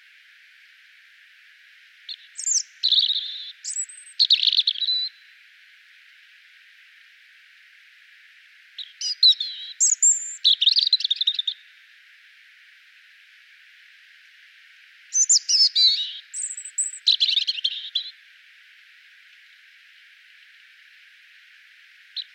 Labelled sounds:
European Robin (Erithacus rubecula)
- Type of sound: song